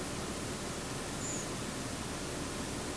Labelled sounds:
Redwing (Turdus iliacus)
- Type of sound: nocturnal flight call
- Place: Presly, Cher, Centre-Val de Loire, France
- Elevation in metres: 200
- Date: 2020-11-21 03:00
- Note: If someone has an idea